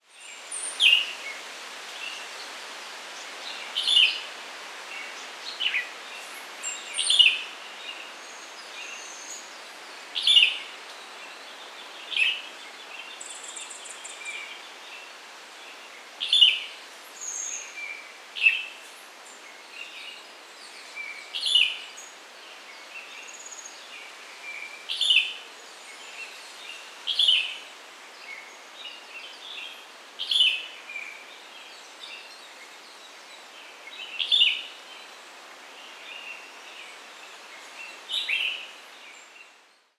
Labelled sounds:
Red-whiskered Bulbul (Pycnonotus jocosus)
- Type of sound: song
- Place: Forêt de Mare Longue, Saint-Philippe, Reunion Island, France
- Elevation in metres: 70
- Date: 2017-09-27 09:45